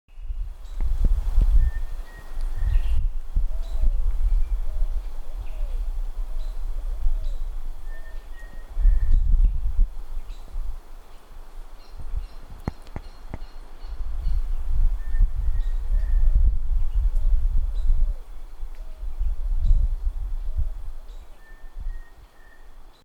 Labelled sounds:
Pheasant Cuckoo (Dromococcyx phasianellus)
- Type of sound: song
- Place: Fince de Santa Theresa del Mogoton, Nueva Segovia, Nicaragua
- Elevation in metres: 1500
- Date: 2016-06-04 07:00
- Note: Bird singing just downslope from a pass around 1600 m in disturbed Pine-Oak forest